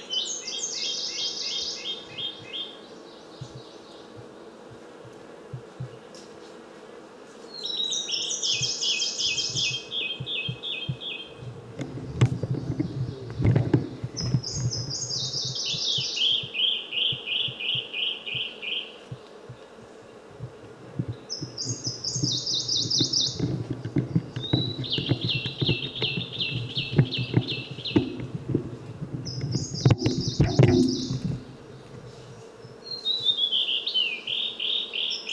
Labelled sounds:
Blue-and-white Flycatcher (Cyanoptila cyanomelana)
- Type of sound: song